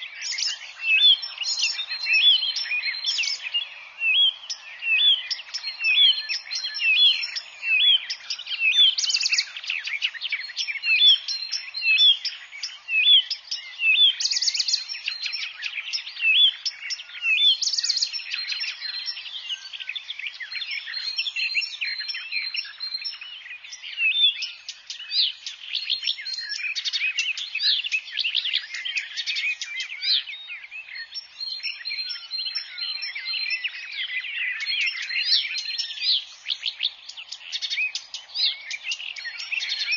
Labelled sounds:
Blyth's Reed Warbler (Acrocephalus dumetorum)